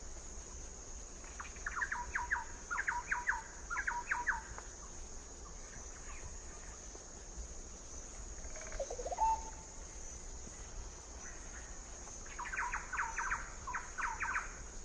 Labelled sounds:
Thrush-like Wren (Campylorhynchus turdinus)
- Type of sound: duet
- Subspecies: hypostictus
- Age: adult
- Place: Camp Site Sepriato2, Cusco, coordinates-11.49, -72.47, Peru
- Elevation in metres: 400
- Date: 2007-07-23 08:00
- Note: Calls or songs of one group of wrens. Found in secondary forest with Guadua bamboo. I had previous experience with the species in Paraguay and Bolivia